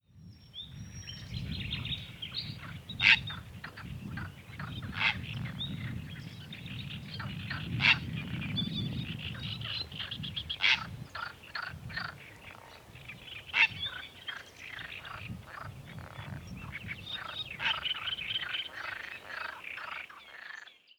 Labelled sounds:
Purple Heron (Ardea purpurea)
- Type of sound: flight call
- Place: Hoya de Huesca/Plana de Uesca (near Huesca), Huesca, Aragón, Spain
- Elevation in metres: 400
- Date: 2021-04-29 16:30